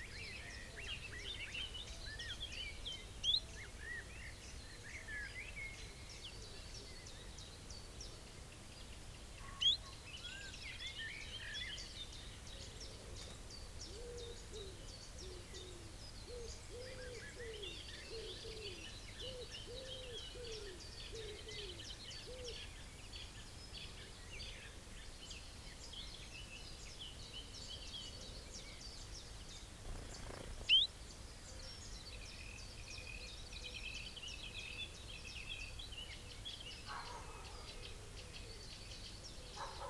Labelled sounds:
Common Chiffchaff (Phylloscopus collybita)
- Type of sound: call